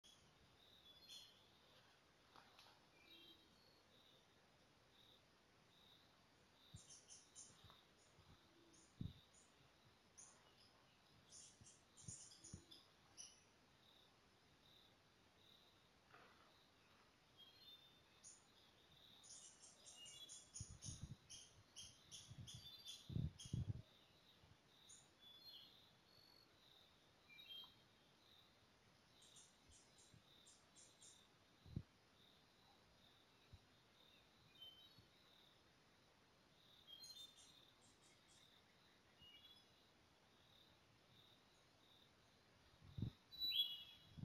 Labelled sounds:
Montane Foliage-gleaner (Anabacerthia striaticollis)
- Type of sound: call
- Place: Salento, Quindío, Colombia
- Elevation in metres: 1800
- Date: 2018-09-29 08:30